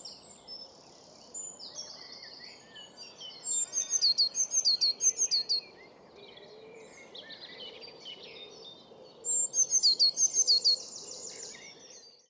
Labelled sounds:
Eurasian Blue Tit (Cyanistes caeruleus)
- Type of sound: song